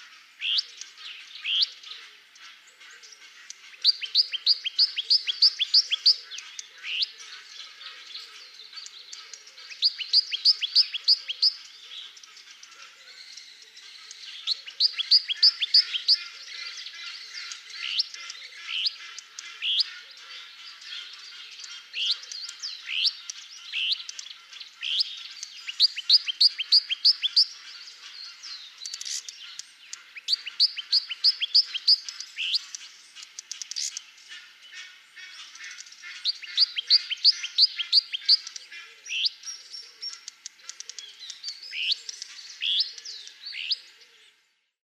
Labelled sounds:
Red-faced Cisticola (Cisticola erythrops)
- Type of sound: song